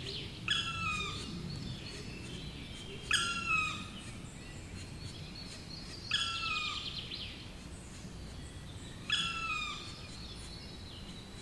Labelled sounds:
Black Woodpecker (Dryocopus martius)